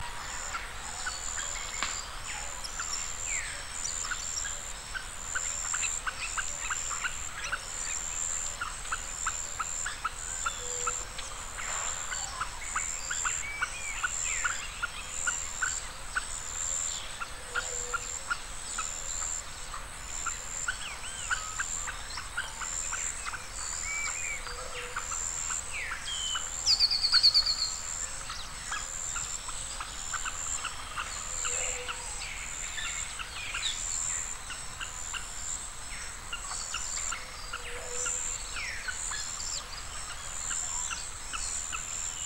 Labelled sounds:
Paint-billed Crake (Neocrex erythrops)
- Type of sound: song
- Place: Tucupita area, Delta Amac, Venezuela
- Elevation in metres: 20
- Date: 2003-08-02 17:00
- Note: ID certainty 100%. (Archiv. tape 175 side A track 26 seq. B)